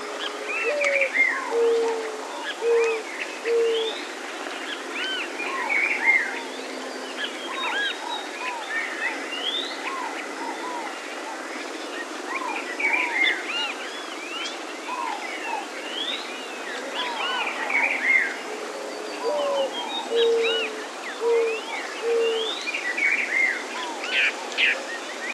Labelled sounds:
Mourning Dove (Zenaida macroura)
- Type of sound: song